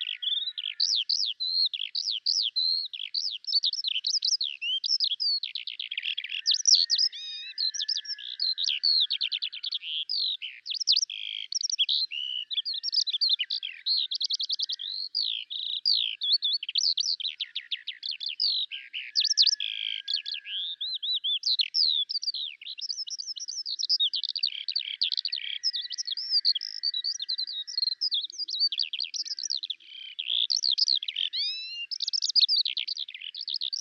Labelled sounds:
Eurasian Skylark (Alauda arvensis)
- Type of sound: song